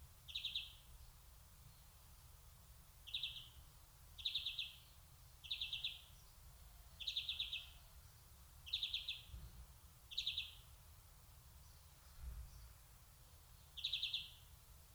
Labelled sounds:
European Greenfinch (Chloris chloris)
- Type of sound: song